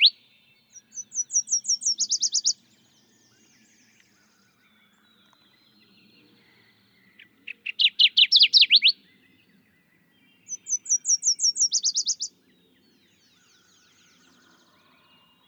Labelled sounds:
Kirtland's Warbler (Setophaga kirtlandii)
- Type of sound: song